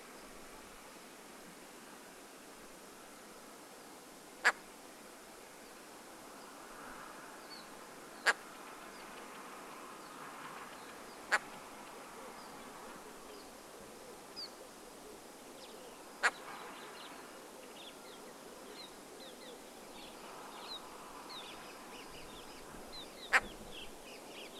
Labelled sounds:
White-bellied Go-away-bird (Crinifer leucogaster)
- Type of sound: call